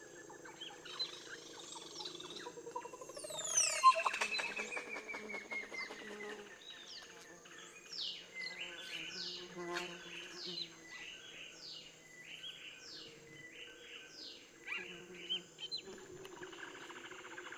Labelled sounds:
Crested Oropendola (Psarocolius decumanus)